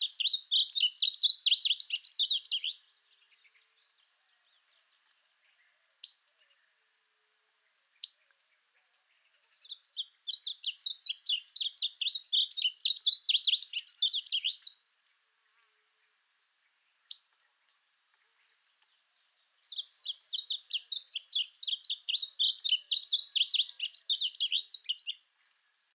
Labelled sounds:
Varied Bunting (Passerina versicolor)